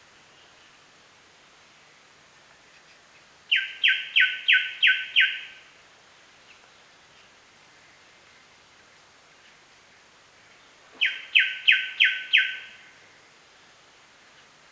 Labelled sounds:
Pin-striped Tit-Babbler (Mixornis gularis)